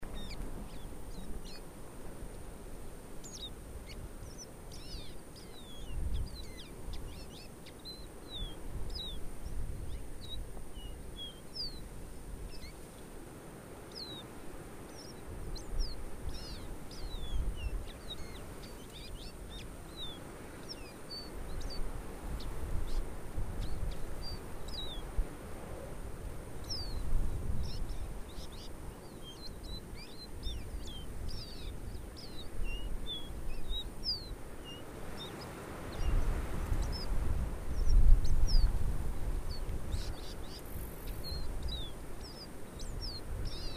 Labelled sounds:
Dark-throated Seedeater (Sporophila ruficollis)
- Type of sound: Song
- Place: Ruta 40 entre 42 y 41, San Martin, Corrientes, Argentina
- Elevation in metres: 50
- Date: 2011-11-30